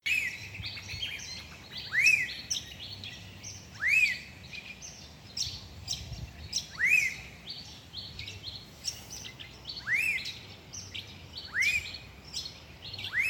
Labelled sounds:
Blue-faced Honeyeater (Entomyzon cyanotis)
- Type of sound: dawn song
- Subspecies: albipennis
- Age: adult
- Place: Charles Darwin University, Darwin Municipality, Northern Territory, Australia
- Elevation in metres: 10
- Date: 2021-05-11 06:24